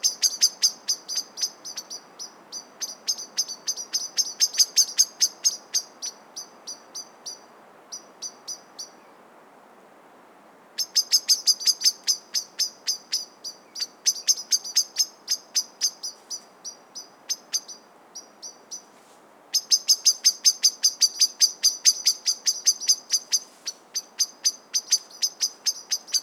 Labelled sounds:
Common Blackbird (Turdus merula)